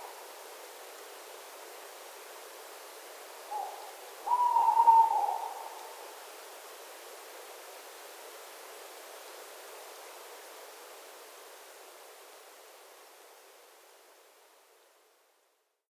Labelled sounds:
Tawny Owl (Strix aluco)
- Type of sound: song